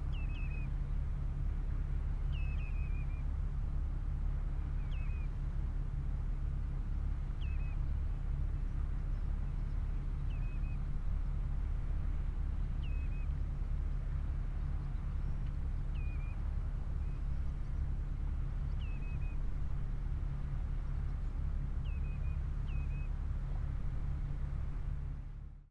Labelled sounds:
Common Redshank (Tringa totanus)
- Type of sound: flight call